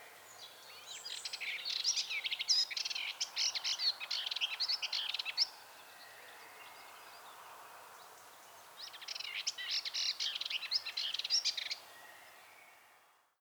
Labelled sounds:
Sardinian Warbler (Curruca melanocephala)
- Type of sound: song